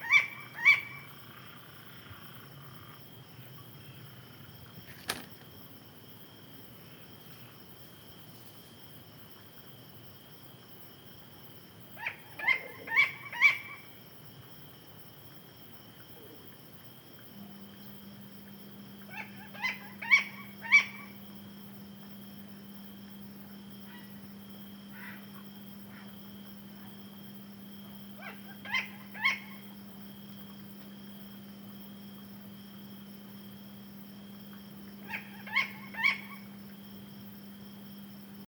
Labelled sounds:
Tawny Owl (Strix aluco)
- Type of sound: call